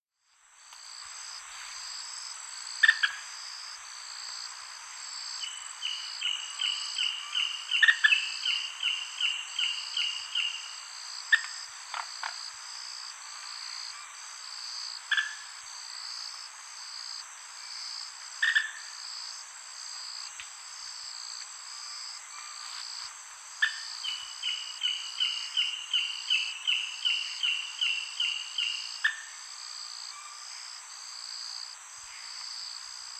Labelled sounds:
Flammulated Bamboo Tyrant (Hemitriccus flammulatus)
- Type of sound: song
- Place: Amazon Manu Lodge, Madre de Dios, Peru
- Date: 2009-07-23 09:00
- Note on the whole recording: ID certainty 100%. (Archiv. tape 543 side A track 153 seq. A)